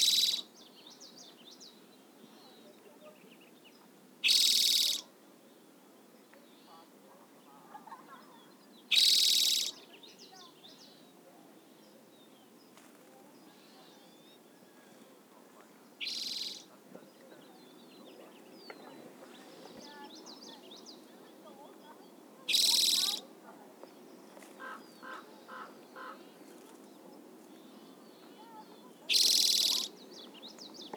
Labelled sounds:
Spotted Towhee (Pipilo maculatus)
- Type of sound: song